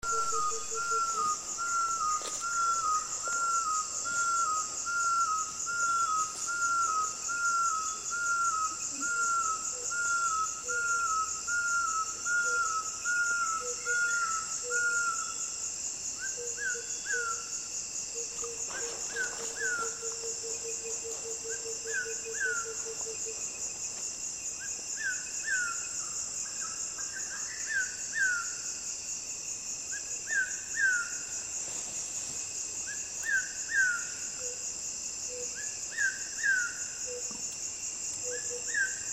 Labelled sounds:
Olive Long-tailed Cuckoo (Cercococcyx olivinus)
- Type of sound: song
- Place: Ankhasa NP Ghana, Ghana
- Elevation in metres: 50
- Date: 2009-12-11 12:00